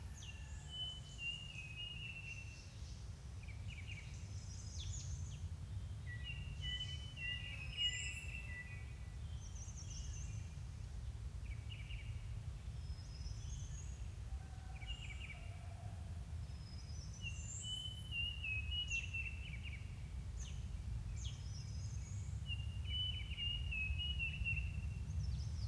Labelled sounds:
Pale Blue Flycatcher (Cyornis unicolor)
- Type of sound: song
- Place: Ming Feng boardwalk trail at Jianfengling, Hainan Sheng, China
- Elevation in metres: 950
- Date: 2023-03-14 09:00